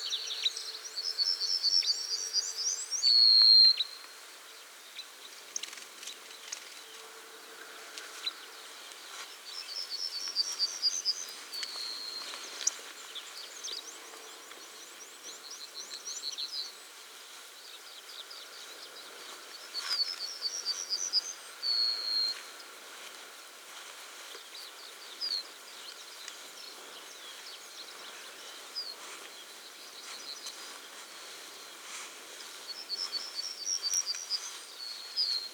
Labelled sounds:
Pine Bunting (Emberiza leucocephalos)
- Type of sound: flight call